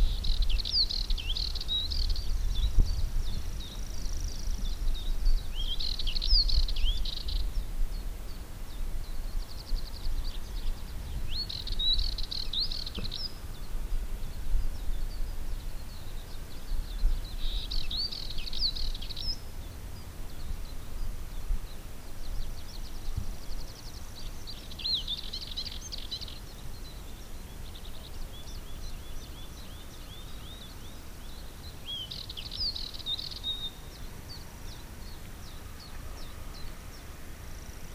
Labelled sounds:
Dartford Warbler (Curruca undata)
- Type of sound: song